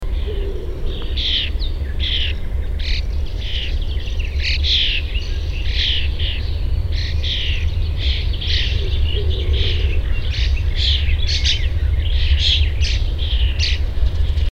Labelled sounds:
Common Starling (Sturnus vulgaris)
- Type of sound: flight call
- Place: Årike fyris (near Uppsala), Uppsala, Uppsala län, Sweden
- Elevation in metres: 0
- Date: 2019-06-01 06:25
- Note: Two birds flying away